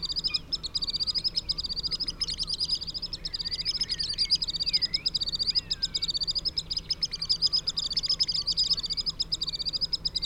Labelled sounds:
Common Sandpiper (Actitis hypoleucos)